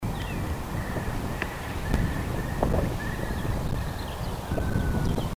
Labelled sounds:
Eurasian Curlew (Numenius arquata)
- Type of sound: song
- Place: Pentland Hills, Edinburgh, Scotland, United Kingdom
- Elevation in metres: 220
- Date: 2013-05-10 09:30
- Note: Distant bird singing from across the valley up one of the farther hills, filtered for wind noise